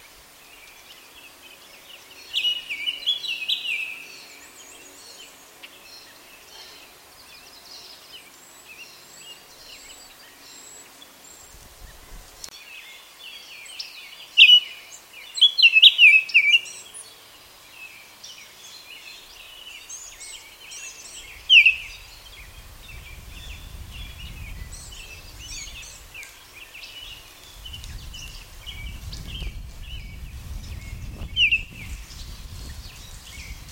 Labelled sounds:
Baltimore Oriole (Icterus galbula)
- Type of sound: song